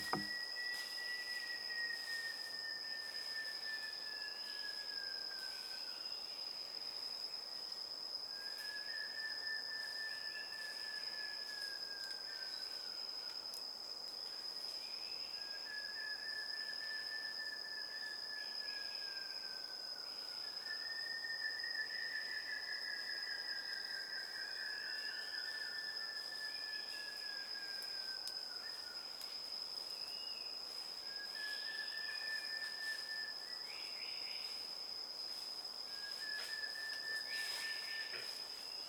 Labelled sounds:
Chocolate-backed Kingfisher (Halcyon badia)
- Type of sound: song
- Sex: male
- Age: adult
- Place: Mbam et Djerem National Park, WCS research station for Chimpanzee studies, main camp, Cameroon
- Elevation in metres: 750
- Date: 2019-03-04 08:00
- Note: Same male as XC530231, but some minutes later